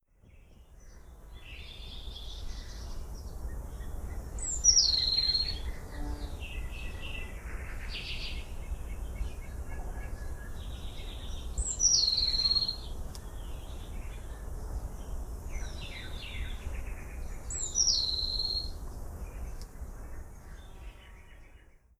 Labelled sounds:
Azure Tit (Cyanistes cyanus)
- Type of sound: song
- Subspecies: flavipectus
- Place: Chimgon, Bustonlik tumani, Toshkent Viloyati, Uzbekistan
- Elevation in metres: 1400
- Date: 2015-05-20 08:00